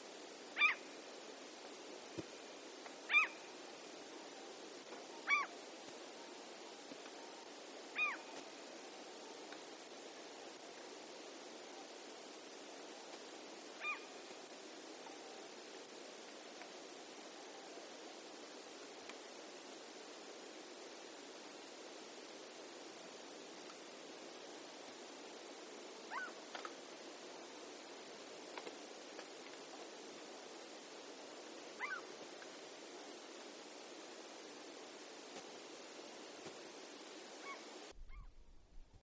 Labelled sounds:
Short-billed Gull (Larus brachyrhynchus)
- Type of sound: call